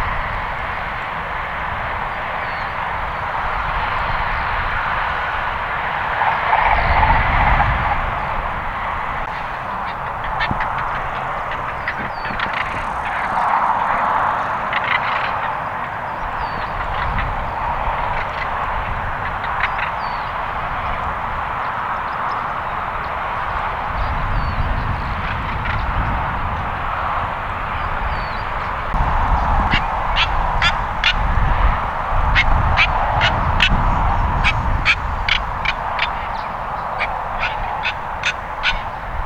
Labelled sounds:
Northern Black Korhaan (Afrotis afraoides)